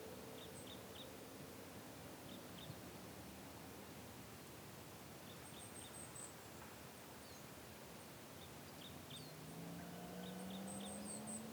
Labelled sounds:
Red Crossbill (Loxia curvirostra)